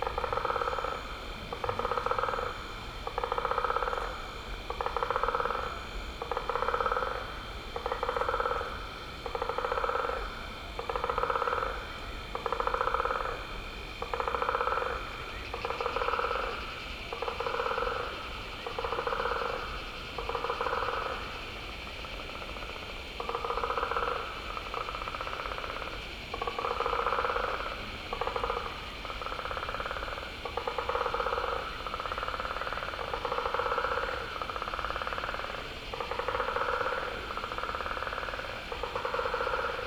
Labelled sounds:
Guttural Toad (Sclerophrys gutturalis)
- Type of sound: advertisement call